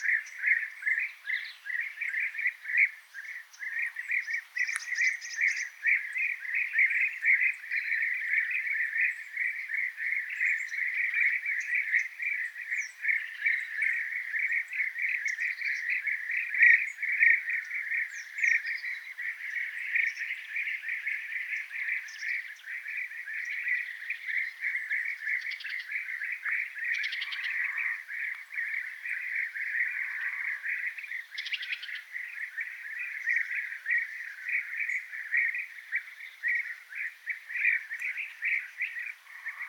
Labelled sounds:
European Bee-eater (Merops apiaster)
- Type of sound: flight call